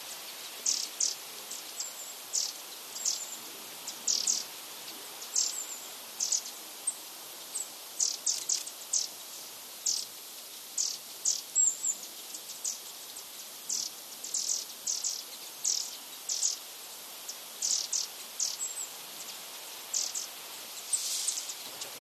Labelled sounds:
Black-browed Bushtit (Aegithalos bonvaloti)
- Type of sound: call